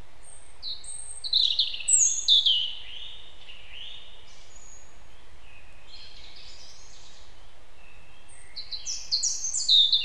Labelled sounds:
European Robin (Erithacus rubecula)
- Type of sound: song